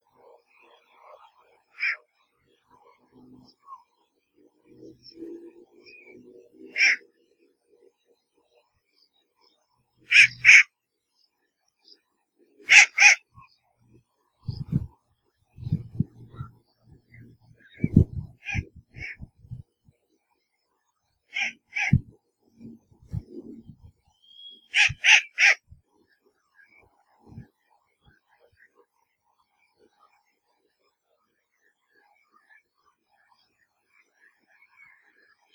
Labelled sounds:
Short-eared Owl (Asio flammeus)
- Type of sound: flight call
- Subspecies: bogotensis
- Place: Sabana de Bogotá, Cundinamarca, Colombia
- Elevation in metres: 2500
- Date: 2017-08-25 18:13